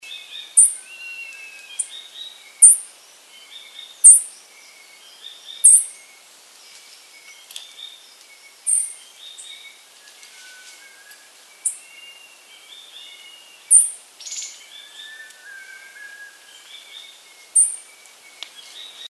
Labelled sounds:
Grey-capped Hemispingus (Kleinothraupis reyi)
- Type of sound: call
- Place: Pico Humboldt Trail, Parque Nacional Sierra Nevada, Mérida, Venezuela
- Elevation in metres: 2500
- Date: 2006-08-01 10:00